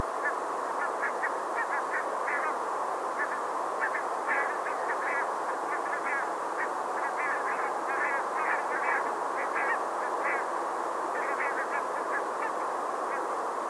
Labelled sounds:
Barnacle Goose (Branta leucopsis)
- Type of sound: flight call
- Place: Maarn, Utrechtse Heuvelrug, Utrecht, Netherlands
- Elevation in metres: 10
- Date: 2018-02-07 23:30